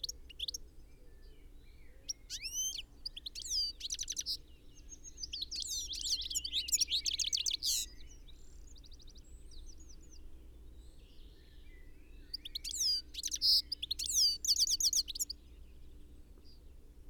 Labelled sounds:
European Goldfinch (Carduelis carduelis)